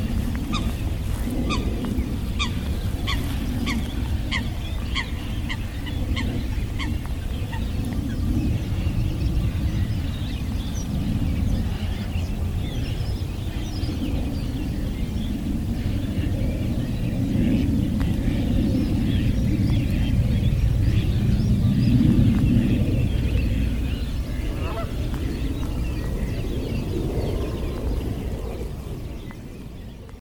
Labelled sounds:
Canada Goose (Branta canadensis)
- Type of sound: Call